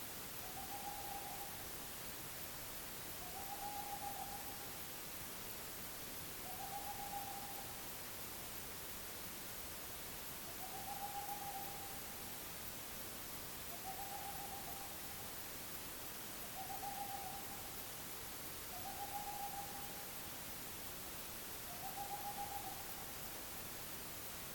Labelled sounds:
Boreal Owl (Aegolius funereus)